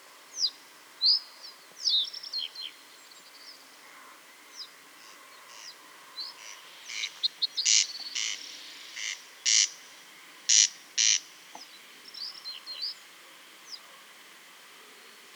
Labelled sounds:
Common Reed Bunting (Emberiza schoeniclus)
- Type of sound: song
- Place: Tiercé, Maine-et-Loire, Pays de la Loire, France
- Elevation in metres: 20
- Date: 2019-05-25 02:00